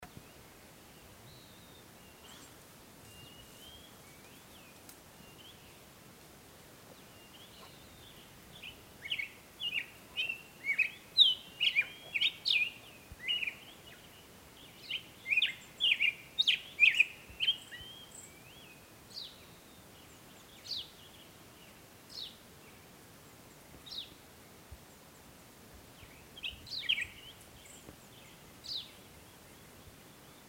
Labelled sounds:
American Robin (Turdus migratorius)
- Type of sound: song
- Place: Maverick Trail, Big Lue Mountains, Apache National Forest, Greenlee County, Arizona, United States
- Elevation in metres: 1900
- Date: 2017-05-27 06:00
- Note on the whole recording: A third background species occurs in the recording after the bulk of the song. Possibly a Painted Redstart. The Robin sang 18 feet up in the near top of a pine tree. Maybe a Pinion Pine. There were larger trees in the vicinity, but the immediate area had smaller trees